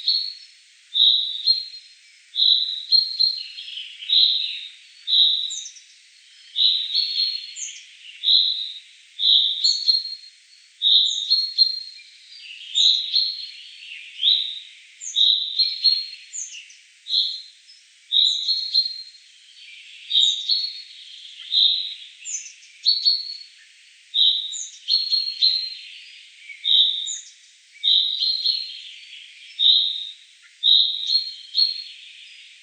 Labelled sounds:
Common Chaffinch (Fringilla coelebs)